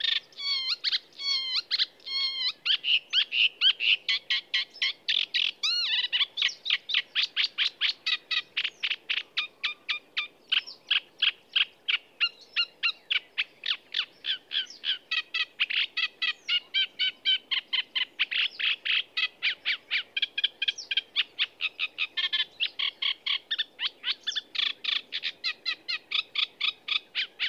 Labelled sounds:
Eurasian Reed Warbler (Acrocephalus scirpaceus)
- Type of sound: song
- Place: Hjälstaviken, Enköping, Sweden
- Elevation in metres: 0
- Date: 2016-06-16 02:46